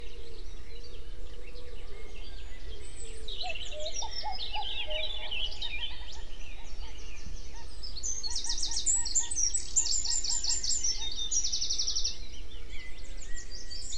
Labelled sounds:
Common Cuckoo (Cuculus canorus)
- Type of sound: call, song
- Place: Bishops Wood, near Chipnall, Shropshire/Staffordshire, England, United Kingdom
- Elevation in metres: 140
- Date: 2022-06-09 05:30